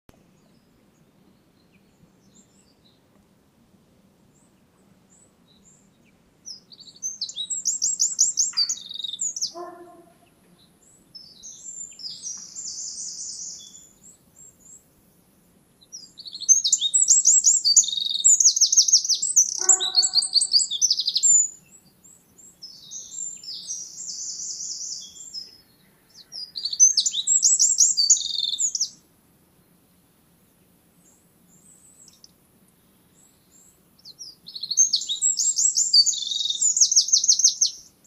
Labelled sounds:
Eurasian Wren (Troglodytes troglodytes)
- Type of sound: song
- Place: Oder-Spree (near Storkow (Mark)), Brandenburg, Germany
- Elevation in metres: 40
- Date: 2016-10-03 06:10